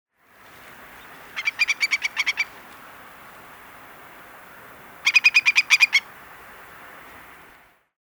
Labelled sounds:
Hudsonian Whimbrel (Numenius hudsonicus)
- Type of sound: flight call
- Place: Tijuana Slough NWR, trail from south end of 5th street, Imperial Beach, California, United States
- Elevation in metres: 0
- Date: 2020-12-07 07:55
- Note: one flew over